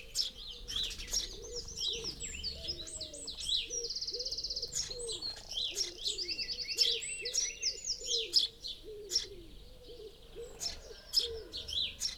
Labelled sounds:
Eurasian Tree Sparrow (Passer montanus)
- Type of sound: call